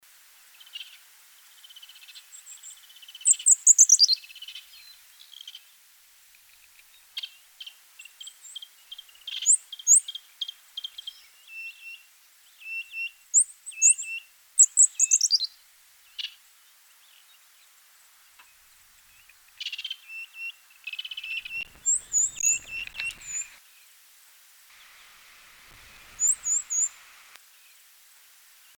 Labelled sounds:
Pink-breasted Lark (Calendulauda poecilosterna)
- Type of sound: song
- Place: Buffalo Springs NP, Kenya
- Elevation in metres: 900
- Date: 2018-11-15 15:00